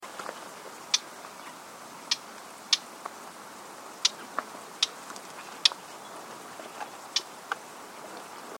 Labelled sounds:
Clamorous Reed Warbler (Acrocephalus stentoreus)
- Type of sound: call
- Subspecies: levantinus
- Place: HaGalil HaElyon, North District, Israel
- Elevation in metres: 60
- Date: 2013-11-15